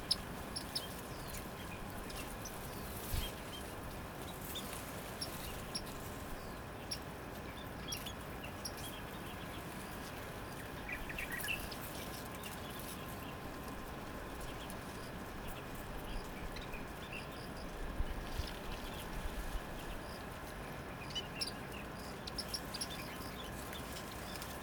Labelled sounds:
Indian Silverbill (Euodice malabarica)
- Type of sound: call